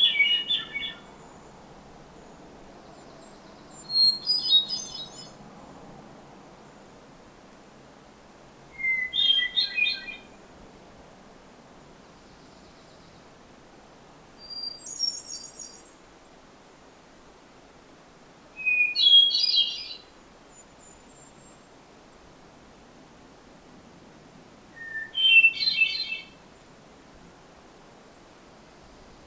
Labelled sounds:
Hermit Thrush (Catharus guttatus)
- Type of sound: song